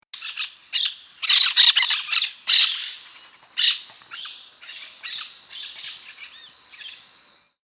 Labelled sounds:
White-crowned Parrot (Pionus senilis)
- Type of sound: call
- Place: Carara NP area, Puntarenas, Costa Rica
- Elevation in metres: 10
- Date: 2010-03-22 17:20